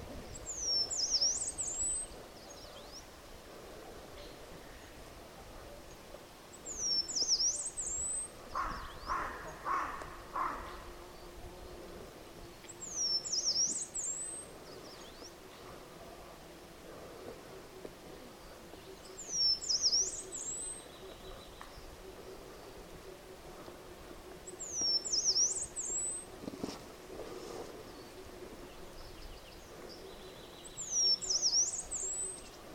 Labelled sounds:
Yellow-browed Warbler (Phylloscopus inornatus)
- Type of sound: song
- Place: Terelj NP, Erdene, Tov, Mongolia
- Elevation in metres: 1600
- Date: 2017-06-15 06:30